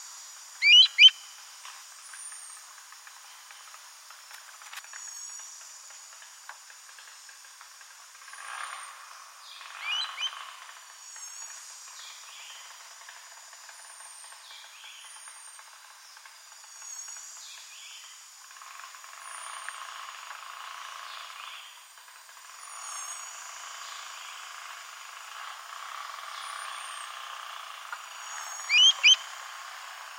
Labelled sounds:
Pinsker's Hawk-Eagle (Nisaetus pinskeri)
- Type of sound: call
- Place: PICOP, Bislig, Mindanao, Philippines
- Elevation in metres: 160
- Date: 2016-06-01 09:30